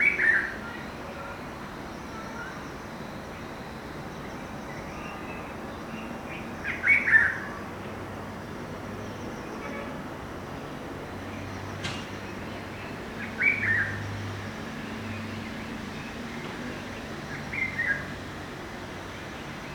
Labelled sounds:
Dark-capped Bulbul (Pycnonotus tricolor)
- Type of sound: song